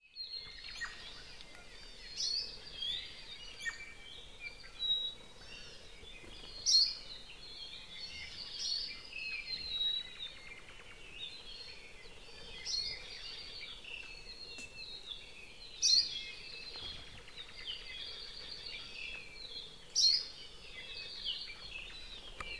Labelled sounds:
Hawaii Creeper (Loxops mana)
- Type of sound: call
- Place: Top of Transect 25 Forest, Hawaii County, Hawaii, United States
- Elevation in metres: 1700
- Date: 2010-01-09 17:11